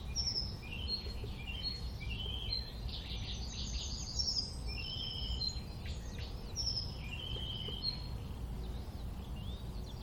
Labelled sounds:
Blyth's Reed Warbler (Acrocephalus dumetorum)
- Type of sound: song
- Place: Region Hannover (near Langenhagen), Niedersachsen, Germany
- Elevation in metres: 50
- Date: 2021-06-24 05:21